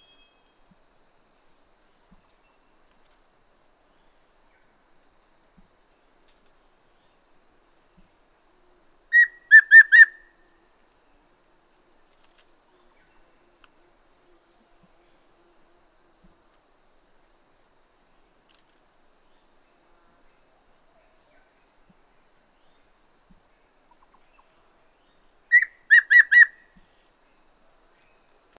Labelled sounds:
Bay Antpitta (Grallaria capitalis)
- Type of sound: song